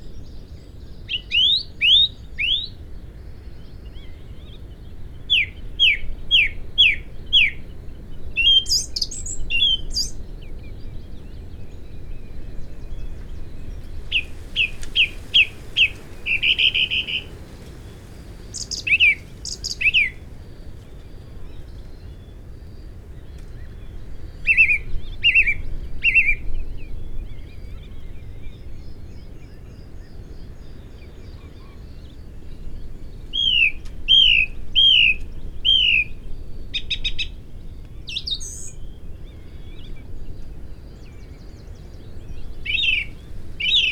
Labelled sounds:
Song Thrush (Turdus philomelos)
- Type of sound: song